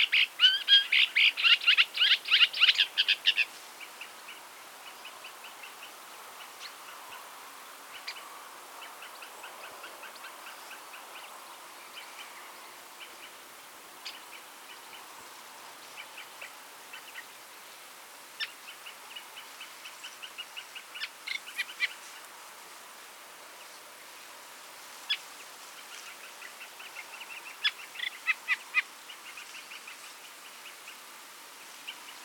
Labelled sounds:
Eurasian Reed Warbler (Acrocephalus scirpaceus)
- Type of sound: song